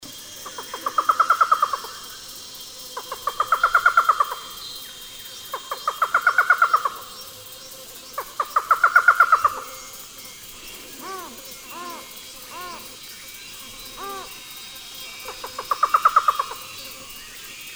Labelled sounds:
Cryptic Forest Falcon (Micrastur mintoni)
- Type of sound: call, song
- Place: Cristalino Jungle Lodge, MT, Brazil
- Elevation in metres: 200
- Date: 2011-09-08 9:50